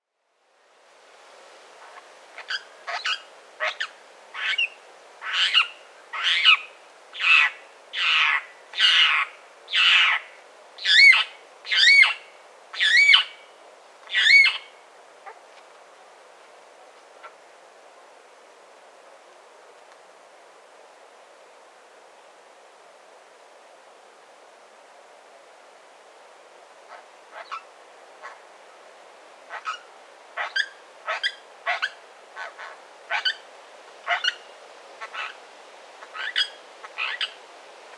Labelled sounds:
Apostlebird (Struthidea cinerea)
- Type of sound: call
- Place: Mount Moffatt, Maranoa Regional, Queensland, Australia
- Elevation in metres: 650
- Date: 2018-08-22 08:30